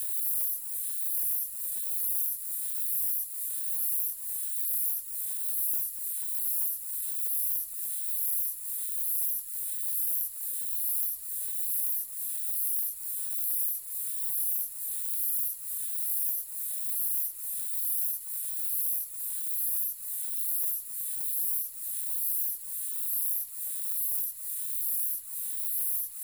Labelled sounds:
Stripe-winged Grasshopper (Stenobothrus lineatus)
- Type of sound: courtship song